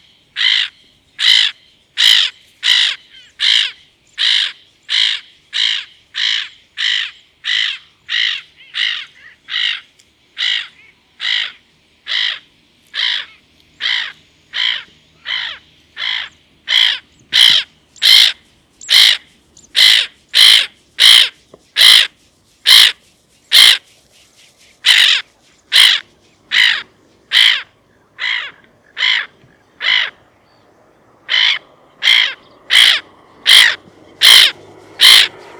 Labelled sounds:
Black-headed Gull (Chroicocephalus ridibundus)